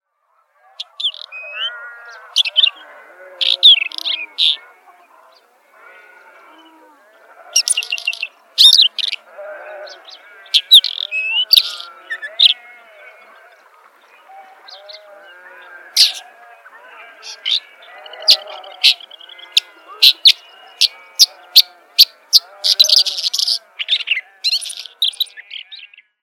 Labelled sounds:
Capped Wheatear (Oenanthe pileata)
- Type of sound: Sheep bleating., song
- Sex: male
- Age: adult
- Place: Emthanjeni Local Municipality, Bo-Karoo, Northern Cape, South Africa
- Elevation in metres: 1300
- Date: 2020-10-16 17:00
- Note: Calling from low perch